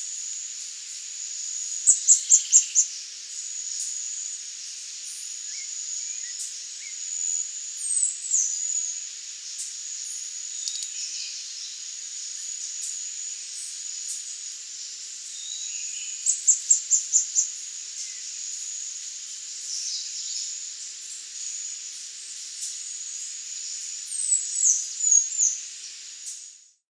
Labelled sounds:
Checker-throated Stipplethroat (Epinecrophylla fulviventris)
- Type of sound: song and call